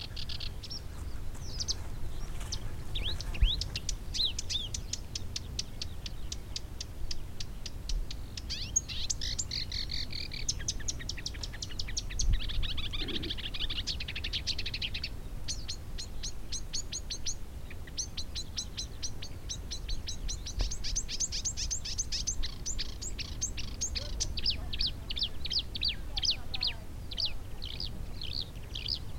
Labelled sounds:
Marsh Warbler (Acrocephalus palustris)
- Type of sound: song